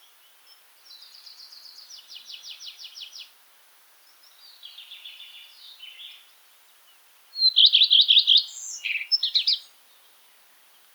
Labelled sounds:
Common Redstart (Phoenicurus phoenicurus)
- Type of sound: song